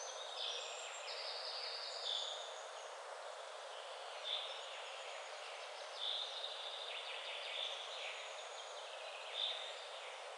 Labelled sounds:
Common Chaffinch (Fringilla coelebs)